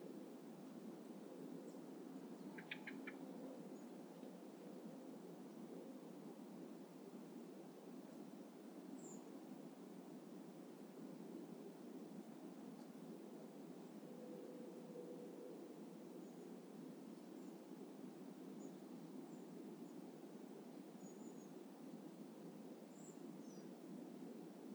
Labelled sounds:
Redwing (Turdus iliacus)
- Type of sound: call